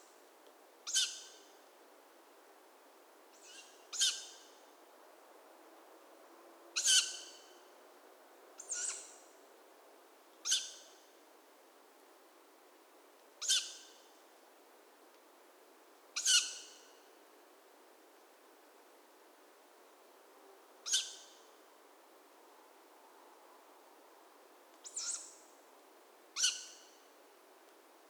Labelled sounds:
Tawny Owl (Strix aluco)
- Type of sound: begging call